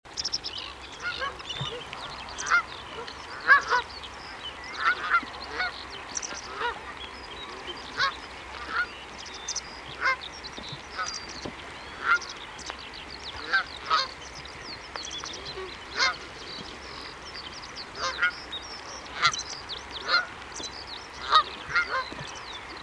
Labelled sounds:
Canada Goose (Branta canadensis)
- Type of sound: call
- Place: Udale, Ros an Ear, Na Gàidhealtachd, Scotland, United Kingdom
- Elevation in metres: 0
- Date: 2020-06-02 13:53